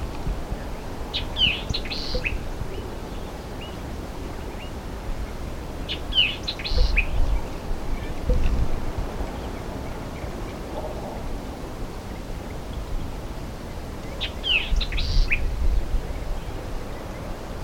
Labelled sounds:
White-eyed Vireo (Vireo griseus)
- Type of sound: song